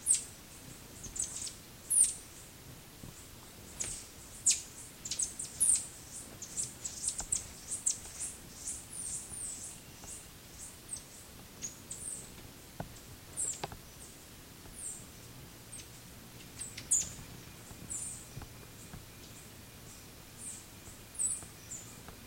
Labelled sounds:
Beryl-spangled Tanager (Tangara nigroviridis)
- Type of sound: call
- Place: Ricaurte, RN La Planada, Narino, Colombia
- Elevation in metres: 2000
- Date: 2004-08-08 18:30
- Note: En bandadada con Tangara arthus